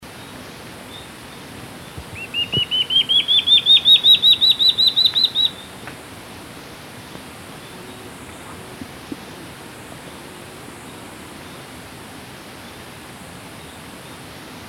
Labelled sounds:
Crescent-faced Antpitta (Grallaricula lineifrons)
- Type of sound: song
- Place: Morona-Santiago: Páramo de Matanga, Ecuador
- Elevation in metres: 3250
- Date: 1996-02-09 16:00